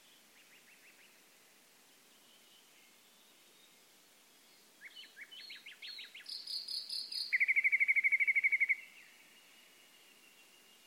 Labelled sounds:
Common Nightingale (Luscinia megarhynchos)
- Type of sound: song